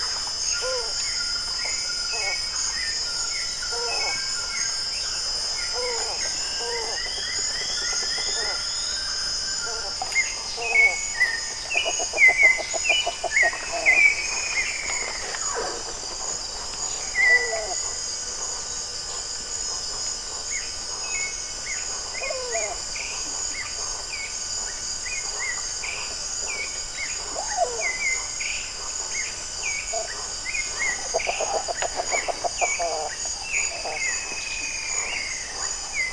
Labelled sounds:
Zigzag Heron (Zebrilus undulatus)
- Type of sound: call